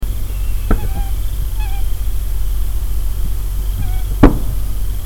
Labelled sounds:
American Coot (Fulica americana)
- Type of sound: call
- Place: Wood Buffalo (near Fort McMurray), Division No. 16, Alberta, Canada
- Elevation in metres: 260
- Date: 2013-06-05 04:00